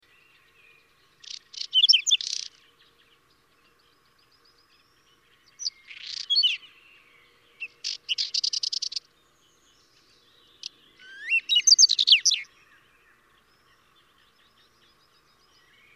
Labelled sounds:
Whinchat (Saxicola rubetra)
- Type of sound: song
- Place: Krogstorpsdammen, Mölltorp, Västergötland, Sweden
- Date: 2006-05-21